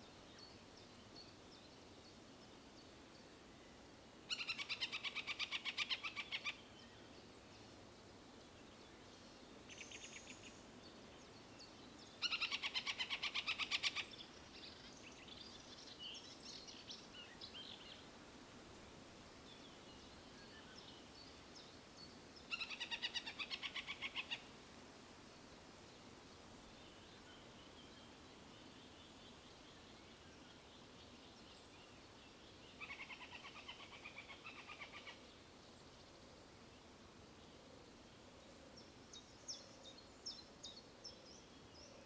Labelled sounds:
Hen Harrier (Circus cyaneus)